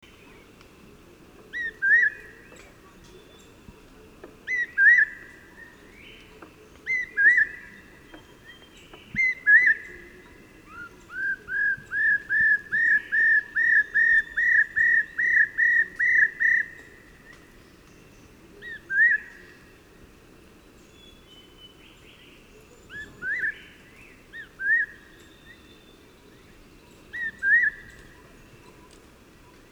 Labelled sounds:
Large Hawk-Cuckoo (Hierococcyx sparverioides)
- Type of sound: song
- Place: Neora Valley National Park (near Kolbong Forest), Darjeeling, West Bengal, India
- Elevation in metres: 2200
- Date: 2003-04-30